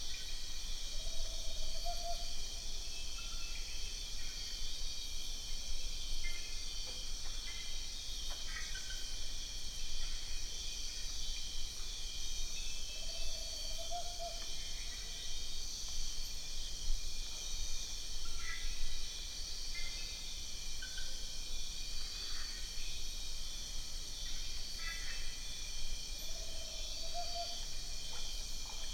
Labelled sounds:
Tropical Screech Owl (Megascops choliba)
- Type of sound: song
- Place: Sani Lodge, Sucumbíos, Ecuador
- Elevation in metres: 240
- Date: 2022-07-23 22:00